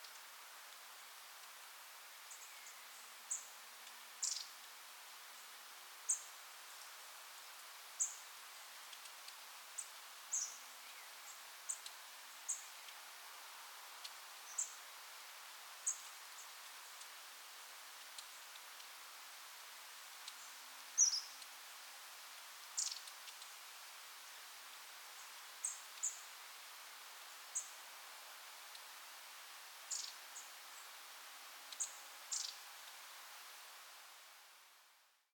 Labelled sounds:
Long-tailed Tit (Aegithalos caudatus)
- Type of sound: call